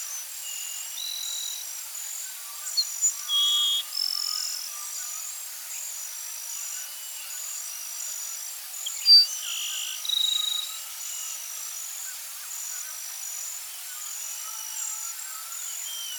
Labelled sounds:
Grassland Sparrow (Ammodramus humeralis)
- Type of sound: song